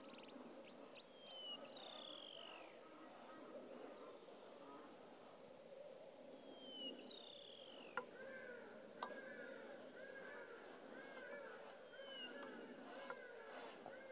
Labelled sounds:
African Rock Pipit (Anthus crenatus)
- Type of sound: song